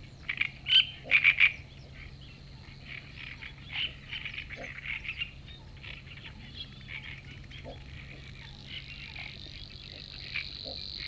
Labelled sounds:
Great Reed Warbler (Acrocephalus arundinaceus)
- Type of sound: song